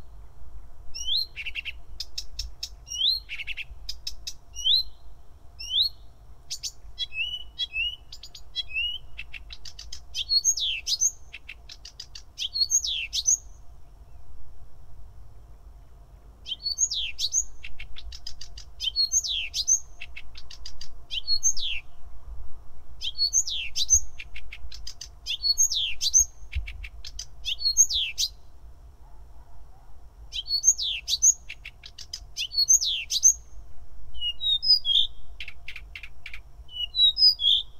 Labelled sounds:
Blyth's Reed Warbler (Acrocephalus dumetorum)